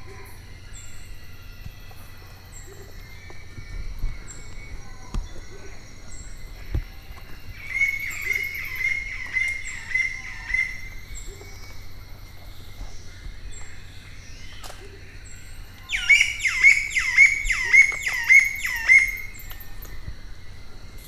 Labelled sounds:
Bar-bellied Woodcreeper (Hylexetastes stresemanni)
- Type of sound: song